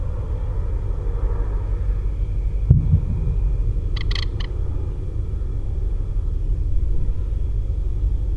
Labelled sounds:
Common Moorhen (Gallinula chloropus)
- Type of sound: nocturnal flight call
- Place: Devesa de L'Albufera, Valencia, Spain
- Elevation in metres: 0
- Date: 2022-06-17 02:30